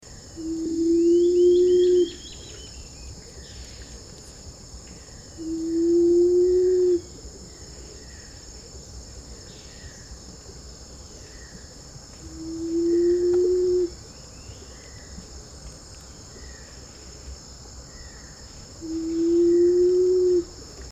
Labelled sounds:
Rufous-vented Ground Cuckoo (Neomorphus geoffroyi)
- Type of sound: song
- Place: Yasuní Research Station, Parque Nacional Yasuní, Orellana, Ecuador
- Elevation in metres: 250
- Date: 2010-08-23 08:40
- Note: from a bird at a large antswarm